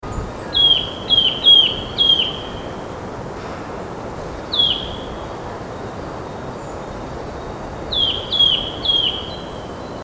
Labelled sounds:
Eurasian Nuthatch (Sitta europaea)
- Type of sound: song
- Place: Castricum, Castricum, Noord-Holland, Netherlands
- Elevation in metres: 20
- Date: 2014-03-13 10:00